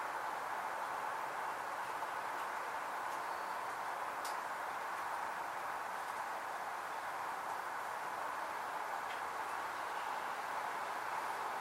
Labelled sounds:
Red-winged Blackbird (Agelaius phoeniceus)